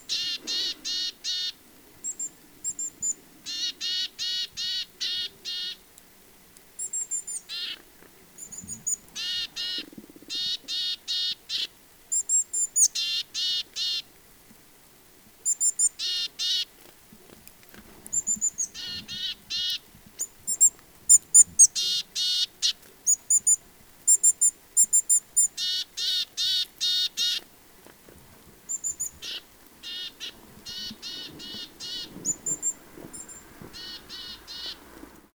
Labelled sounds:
Willow Tit (Poecile montanus)
- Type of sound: call on Tawny owl